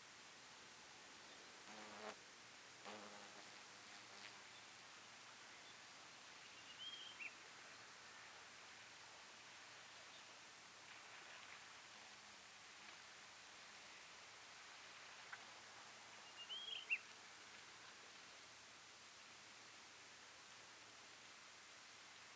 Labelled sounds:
Blue Rock Thrush (Monticola solitarius)